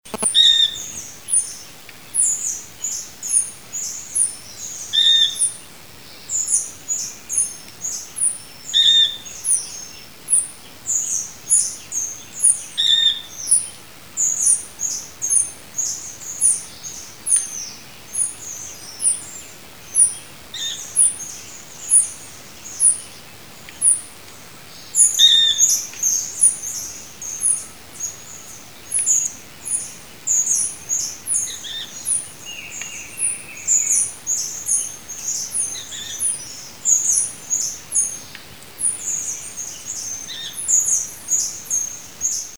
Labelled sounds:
Blue-fronted Parrotlet (Touit dilectissimus)
- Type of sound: call
- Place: Altos del Torreon, Altos de Cerro Azul, Eastern Panama, Panama
- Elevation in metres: 800
- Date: 2013-02-23 07:00
- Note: One bird flying off from roost